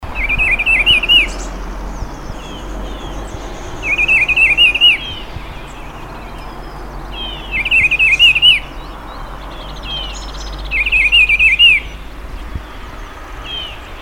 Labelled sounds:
Hoary-throated Barwing (Actinodura nipalensis)
- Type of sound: song
- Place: Monka, Mongar, Bhutan
- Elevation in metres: 2000
- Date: 2019-04-25 08:00